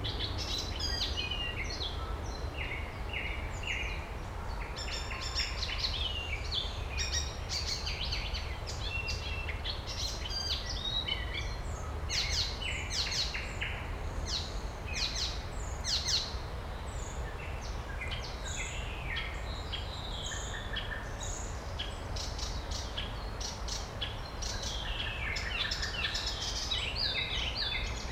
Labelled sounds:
Icterine Warbler (Hippolais icterina)